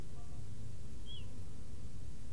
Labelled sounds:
Little Ringed Plover (Charadrius dubius)
- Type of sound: flight call, nocturnal flight call
- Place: Great Britain (near Hunmanby), North Yorkshire, England, United Kingdom
- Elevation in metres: 60
- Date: 2020-04-04 22:31